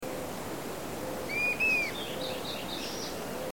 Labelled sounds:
Yellow-crowned Tyrannulet (Tyrannulus elatus)
- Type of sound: song?
- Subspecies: elatus
- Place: Awala-Yalimapo, French Guiana
- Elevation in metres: 1
- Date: 2005-11-26